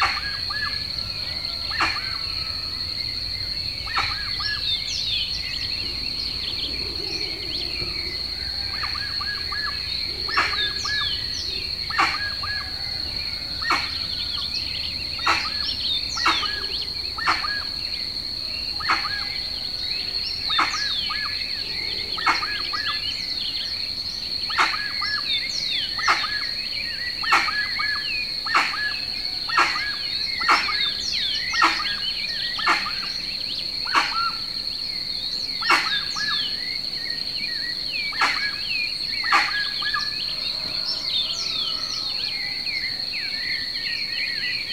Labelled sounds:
Yungas Guan (Penelope bridgesi)
- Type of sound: call